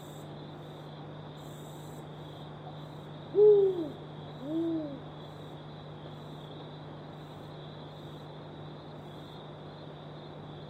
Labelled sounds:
Spotted Eagle-Owl (Bubo africanus)
- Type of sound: call